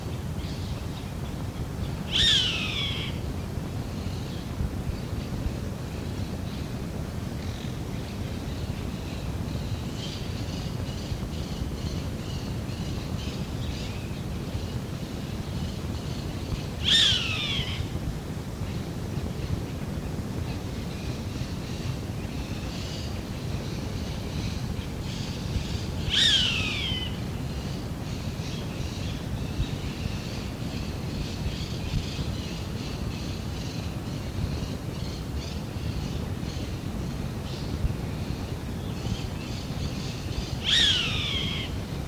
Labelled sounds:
Roadside Hawk (Rupornis magnirostris)
- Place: San Clemente del Tuyu. Buenos Aires, Argentina
- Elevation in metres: 0
- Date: 2007-11-18